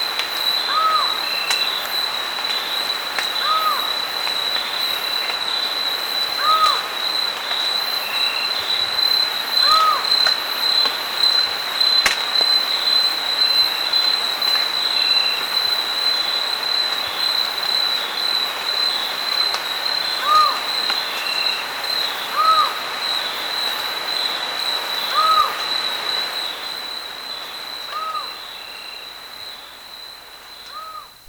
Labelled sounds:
Collared Forest Falcon (Micrastur semitorquatus)
- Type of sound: call